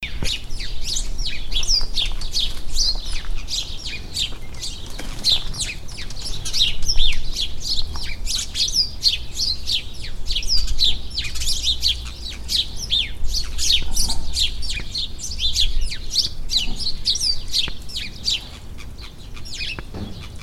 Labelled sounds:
House Sparrow (Passer domesticus)
- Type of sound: mob song
- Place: 3919 N Vine Ave, Tucson, Arizona, United States
- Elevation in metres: 700
- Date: 2011-02-03 12:00